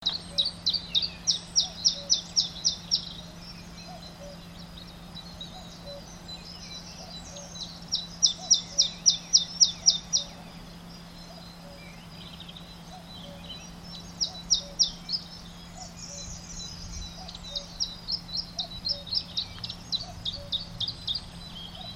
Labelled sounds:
Iberian Chiffchaff (Phylloscopus ibericus)
- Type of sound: song
- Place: Vila Pouca de Aguiar, Vila Pouca de Aguiar, Vila Real, Portugal
- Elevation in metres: 650
- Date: 2017-04-15 11:00